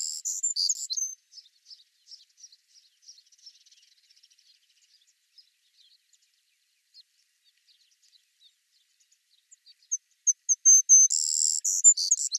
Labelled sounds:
Savannah Sparrow (Passerculus sandwichensis)
- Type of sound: song